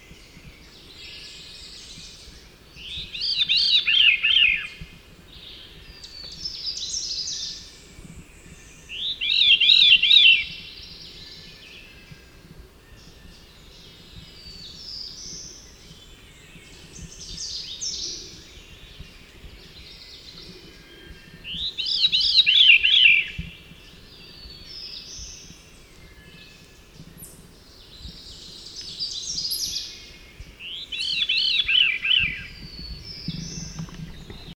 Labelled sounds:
Veery (Catharus fuscescens)
- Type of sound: song